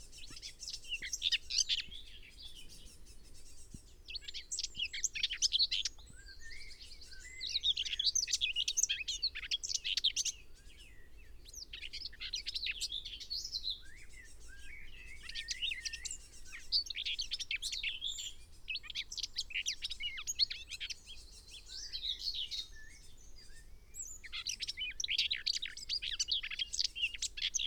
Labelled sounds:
Common Whitethroat (Curruca communis)
- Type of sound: song